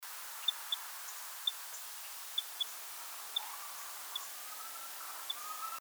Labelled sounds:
Purple Finch (Haemorhous purpureus)
- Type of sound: flight call
- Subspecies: purpureus
- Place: Elsen's Hill, DuPage County, Illinois, United States
- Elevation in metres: 240
- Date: 2016-10-19 07:46